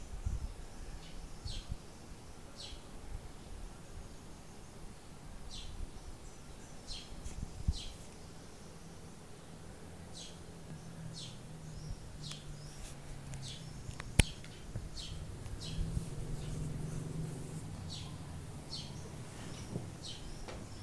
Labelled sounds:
Eurasian Tree Sparrow (Passer montanus)